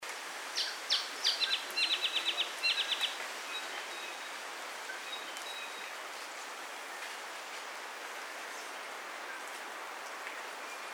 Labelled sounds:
North Island Saddleback (Philesturnus rufusater)
- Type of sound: call
- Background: Whitehead (Mohoua albicilla), Tui (Prosthemadera novaeseelandiae)
- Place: Tiritiri Matangi Island, New Zealand
- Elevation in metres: 60
- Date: 2014-11-12 12:00
- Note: Natural vocalizations from a pair (one well off mic) near the ground in a gully with fairly tall subtropical forest